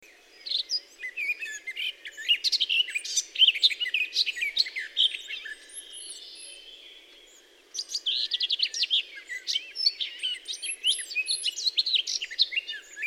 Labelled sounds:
Garden Warbler (Sylvia borin)
- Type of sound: song
- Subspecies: woodwardi
- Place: Gmina Białowieża, hajnowski, podlaskie, Poland
- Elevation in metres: 150
- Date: 2015-05-21 16:10